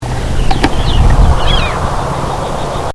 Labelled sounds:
Snow Mountain Quail (Synoicus monorthonyx)
- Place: Grasberg, Freeport, Snow Mts, Papua, Indonesia
- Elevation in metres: 4200
- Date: 2000-08-05 07:10